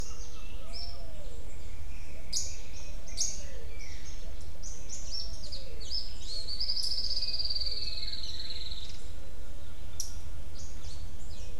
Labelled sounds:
Grey Elaenia (Myiopagis caniceps)
- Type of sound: call, song
- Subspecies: caniceps
- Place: Angatuba, Angatuba, São Paulo, Brazil
- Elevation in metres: 600
- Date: 2021-10-20 06:30